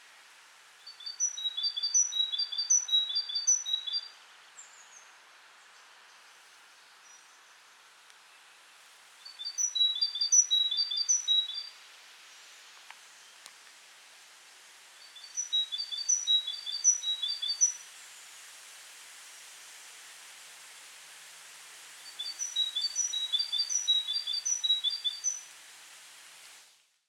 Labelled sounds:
Great Tit (Parus major)
- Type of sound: song